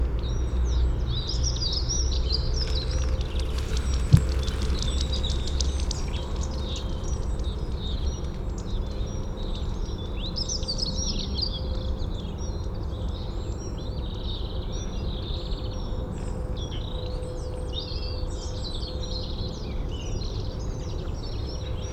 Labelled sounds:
Corn Bunting (Emberiza calandra)
- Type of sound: call
- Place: Houghton Regis, Central Bedfordshire, England, United Kingdom
- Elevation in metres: 120
- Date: 2006-02-04 07:54